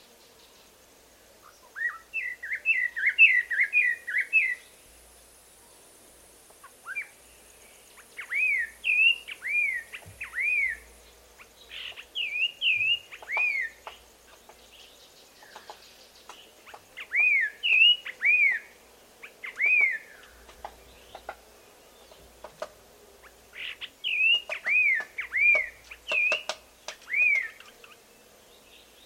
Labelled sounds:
Red-capped Robin-Chat (Cossypha natalensis)